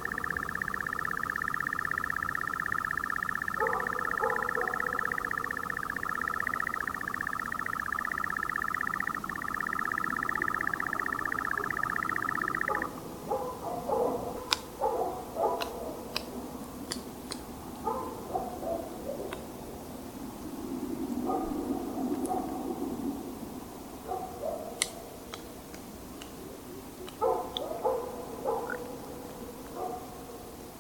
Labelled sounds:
European Nightjar (Caprimulgus europaeus)